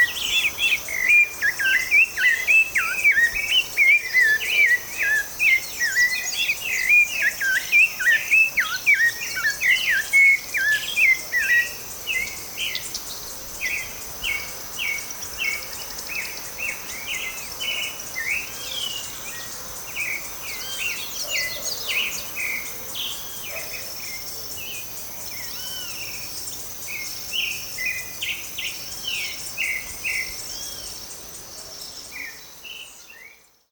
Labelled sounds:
Rufous-bellied Thrush (Turdus rufiventris)
- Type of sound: song